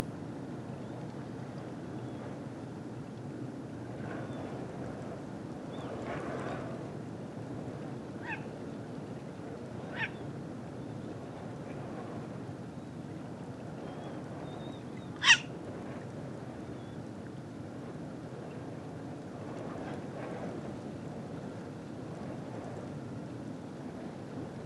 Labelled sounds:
Short-eared Owl (Asio flammeus)
- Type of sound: nocturnal flight call
- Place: Tacumshane, Wexford, County Wexford, Ireland
- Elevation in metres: 0
- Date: 2022-02-02 06:51